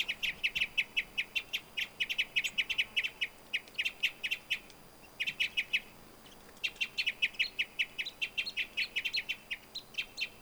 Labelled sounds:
Red Crossbill (Loxia curvirostra)
- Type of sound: alarm call